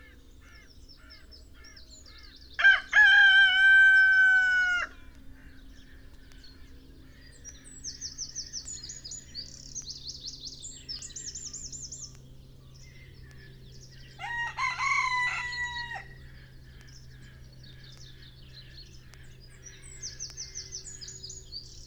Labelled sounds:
Red Junglefowl (Gallus gallus)
- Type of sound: song
- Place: Saint-Aubin-le-Cloud, Deux-Sèvres, Nouvelle-Aquitaine, France
- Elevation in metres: 180
- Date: 2009-06-29 05:53